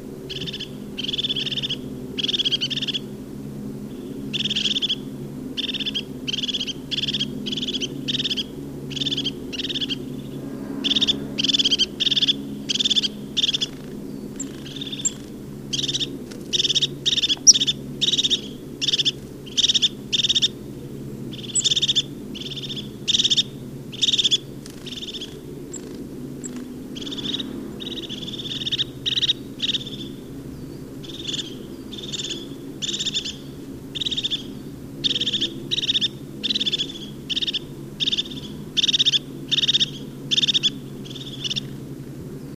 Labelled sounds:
European Crested Tit (Lophophanes cristatus)
- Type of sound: call